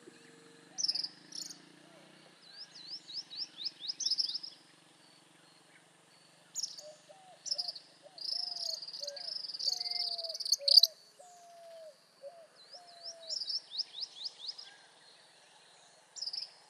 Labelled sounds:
Cinnamon-rumped Seedeater (Sporophila torqueola)
- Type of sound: song